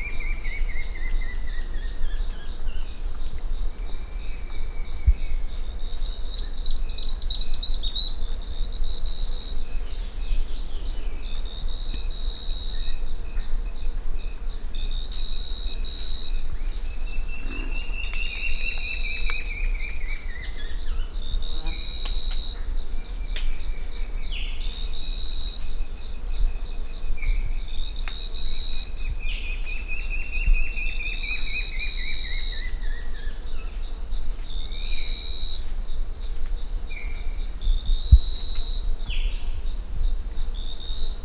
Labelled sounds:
White-bibbed Antbird (Myrmoderus loricatus)
- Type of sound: song